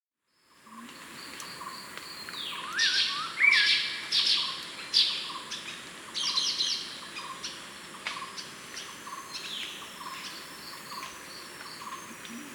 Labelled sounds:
Sultan Tit (Melanochlora sultanea)
- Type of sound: call
- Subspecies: flavocristata
- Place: Fraser's Hill, Pahang, Malaysia
- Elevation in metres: 1200
- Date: 2019-09-12 08:00